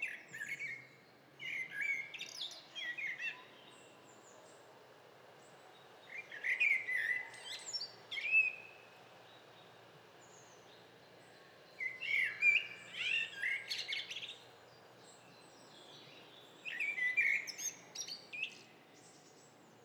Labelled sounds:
Common Blackbird (Turdus merula)
- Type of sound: song